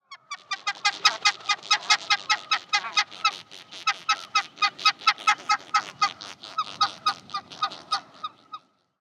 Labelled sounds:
Barnacle Goose (Branta leucopsis)
- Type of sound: flight call
- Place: Bådahällan, Umeå Municipality, Västerbotten County, Sweden
- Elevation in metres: 0
- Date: 2023-05-05 07:30
- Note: SNR 47dB (ISO/ITU)